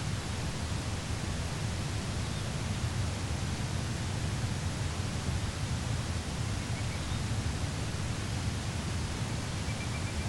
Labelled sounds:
Eurasian Whimbrel (Numenius phaeopus)
- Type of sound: nocturnal flight call